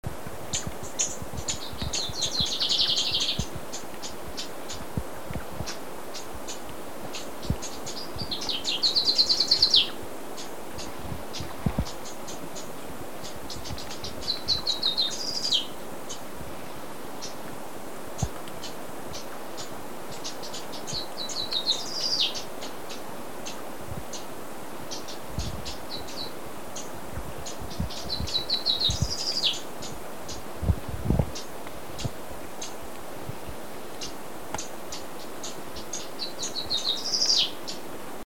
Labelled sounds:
Black-crested Warbler (Myiothlypis nigrocristata)
- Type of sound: song
- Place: Rio Blanco, Majaz Mine, Piura, Peru
- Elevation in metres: 2800
- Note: also, calls